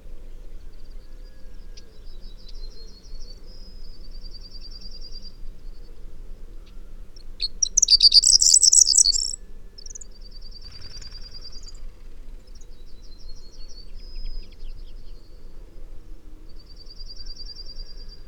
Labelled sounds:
Corn Bunting (Emberiza calandra)
- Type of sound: song